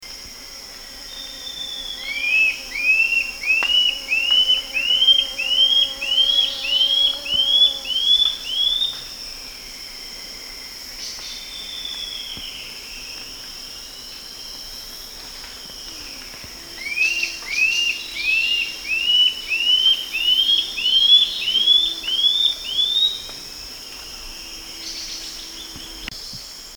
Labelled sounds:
Common Scale-backed Antbird (Willisornis poecilinotus)
- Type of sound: song
- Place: Dekma, Santa Cruz, Bolivia
- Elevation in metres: 220
- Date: 2019-12-14 06:54
- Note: the bird responded on a Grey Antwren tape, however I am not sure it was a Grey Antwren because it sounds a little different so it it might be Common Scale-backed Antbird